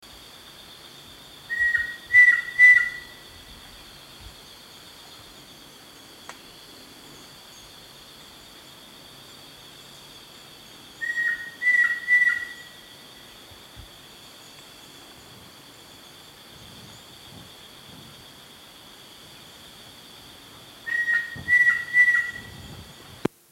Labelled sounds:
White-bellied Antpitta (Grallaria hypoleuca)
- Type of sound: song
- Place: RNA Reinita Cielo Azul, San Vicente de Chucuri, Santander, Colombia
- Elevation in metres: 1800
- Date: 2007-04-29